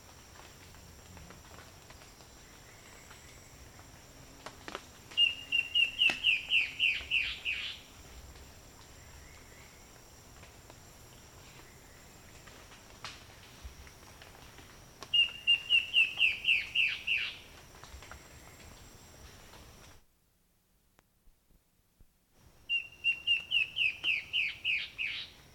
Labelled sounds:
Guianan Warbling Antbird (Hypocnemis cantator)